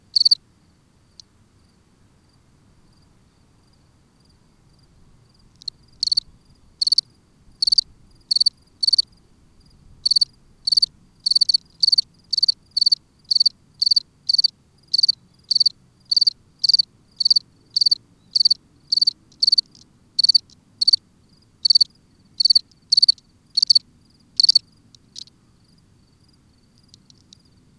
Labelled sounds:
Field Cricket (Gryllus campestris)
- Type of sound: calling song
- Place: De Stulp, Netherlands
- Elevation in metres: 10
- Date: 1993-05-25